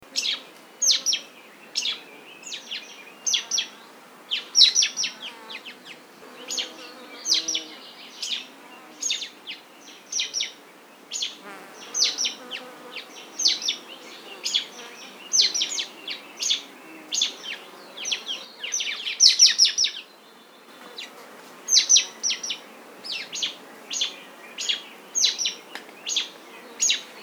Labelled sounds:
Mountain Bulbul (Ixos mcclellandii)
- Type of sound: call
- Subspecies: similis
- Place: Laojunshan NP, Yibin, Sichuan, China
- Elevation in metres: 1450
- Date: 2013-05-22 06:25